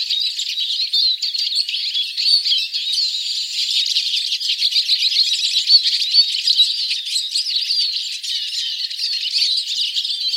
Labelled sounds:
Eurasian Siskin (Spinus spinus)
- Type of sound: song